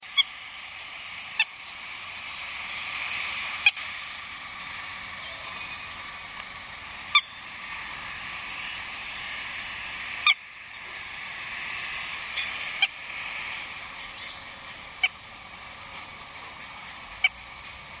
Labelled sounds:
Common Gallinule (Gallinula galeata)
- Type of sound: call
- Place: Salseiro, Vidal Ramos, Santa Catarina, Brazil
- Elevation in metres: 450
- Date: 2011-03-15